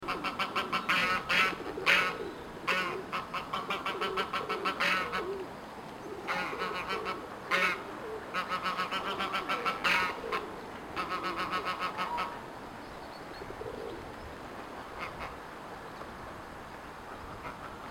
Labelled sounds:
Greylag Goose (Anser anser)
- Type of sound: call
- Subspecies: anser
- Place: London Borough of Haringey (near London), Greater London, England, United Kingdom
- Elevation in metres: 50
- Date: 2018-01-29 16:00
- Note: Two birds calling beside a lake